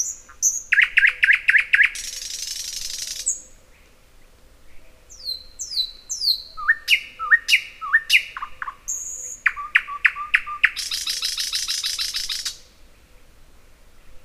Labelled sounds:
Thrush Nightingale (Luscinia luscinia)
- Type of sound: song